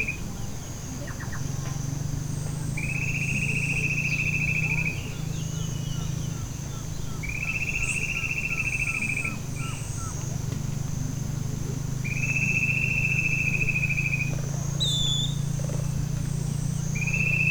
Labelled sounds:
Trilling Gnatwren (Ramphocaenus melanurus)
- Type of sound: song